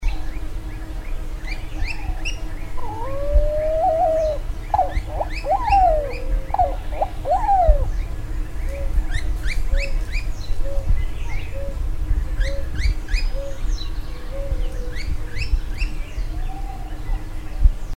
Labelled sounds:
Bare-eyed Pigeon (Patagioenas corensis)
- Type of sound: song
- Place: Parque Nacional Natural Macuira, Colombia
- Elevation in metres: 500
- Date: 2005-07-10 08:00